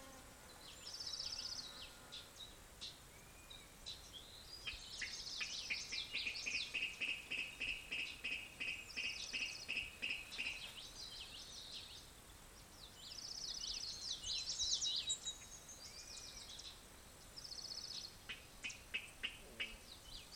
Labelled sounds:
Virginia Rail (Rallus limicola)
- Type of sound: call